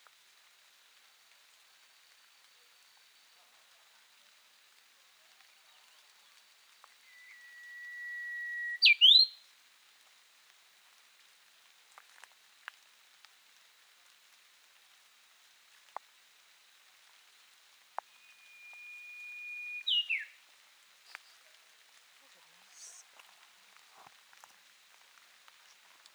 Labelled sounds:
Brown-flanked Bush Warbler (Horornis fortipes)
- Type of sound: song